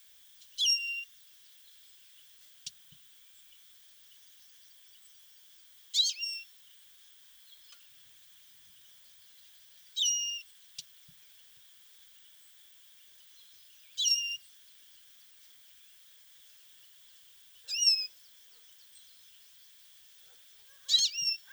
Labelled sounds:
Lesser Goldfinch (Spinus psaltria)
- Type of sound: call